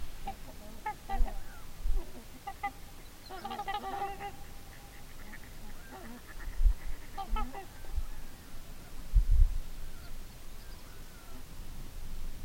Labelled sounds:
Trumpeter Swan (Cygnus buccinator)
- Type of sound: call
- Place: Glacier County, Montana, United States
- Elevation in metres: 1200
- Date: 2016-03-20 12:49